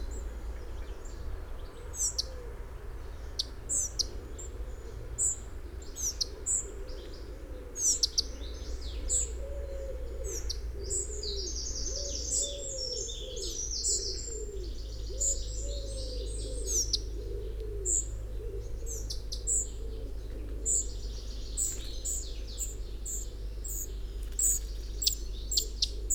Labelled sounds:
Spotted Flycatcher (Muscicapa striata)
- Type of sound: call
- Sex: male
- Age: juvenile
- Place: Ryedale District (near East Lutton), North Yorkshire, England, United Kingdom
- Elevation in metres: 90
- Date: 2011-07-31 06:40
- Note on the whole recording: Spotted flycatcher calls ... not filtered ... parabolic ... recorded close to nest site ... adult coming in occasionally to feed nestlings ... bird scarers